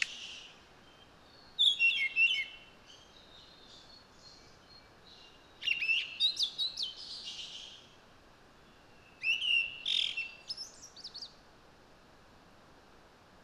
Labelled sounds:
Grey-winged Blackbird (Turdus boulboul)
- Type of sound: song